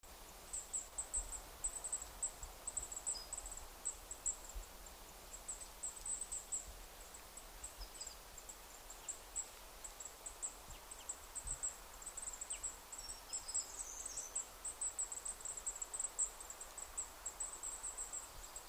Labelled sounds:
Common Firecrest (Regulus ignicapilla)
- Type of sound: call
- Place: refugio de la serpiente, estepa, Sevilla, Andalucía, Spain
- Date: 2015-12-21
- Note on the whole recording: Bosque de repoblación de pino carrasco en sierra caliza con denso sotobosque de palmito